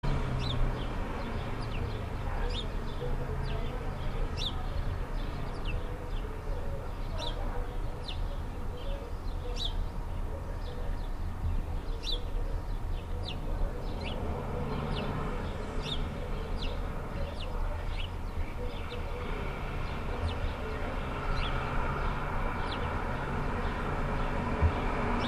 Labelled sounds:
House Sparrow (Passer domesticus)
- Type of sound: call, song
- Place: sevilla, andalucía, Spain
- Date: 2014-04-16
- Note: Recorded near my window. Urban noises in background. Part 6. Diferentes grabaciones de gorrión hechas esa tarde desde mi casa sacando la mano con la grabadora por la ventana. Ambiente urbano de fondo. Parte 6